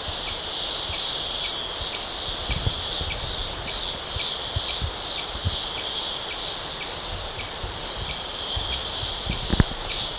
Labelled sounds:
Long-billed Hermit (Phaethornis longirostris)
- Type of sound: song